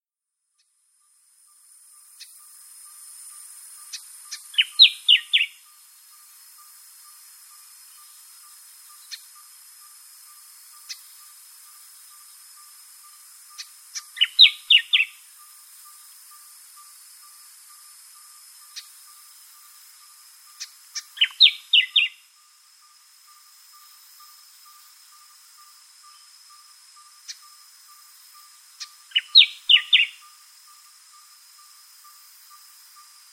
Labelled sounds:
Grey Sunbird (Cyanomitra veroxii)
- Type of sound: song
- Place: Bathurst, Kap River District, Eastern Cape, South Africa
- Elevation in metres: 190
- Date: 2017-01-05 08:00
- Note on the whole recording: Calling on a warm, semi-overcast morning from riverine forest. Cicada noise filtered somewhat